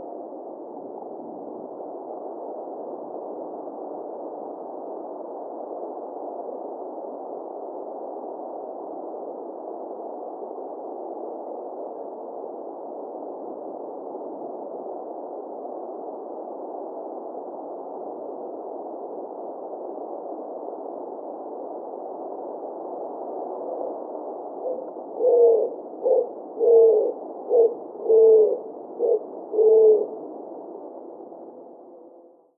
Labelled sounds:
Spot-winged Pigeon (Patagioenas maculosa)
- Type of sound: song